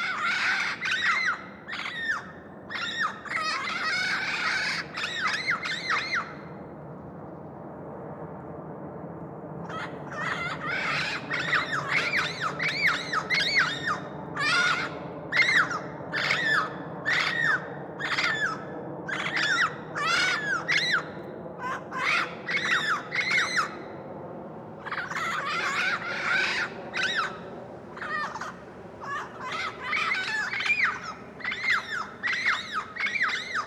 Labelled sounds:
Yellow-headed Amazon (Amazona oratrix)
- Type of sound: call